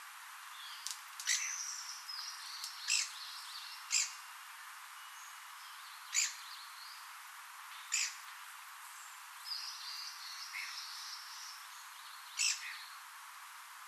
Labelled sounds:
Serra do Mar Tyrannulet (Phylloscartes difficilis)
- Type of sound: call
- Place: Itatiaia National Park - Agulhas Negras road, Brazil
- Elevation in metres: 1700
- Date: 2015-12-17 11:00